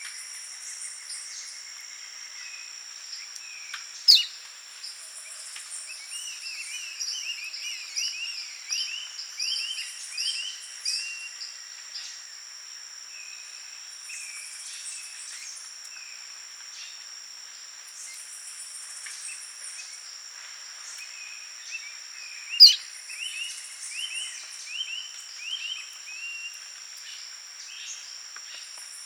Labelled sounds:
Variable Seedeater (Sporophila corvina)
- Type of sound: call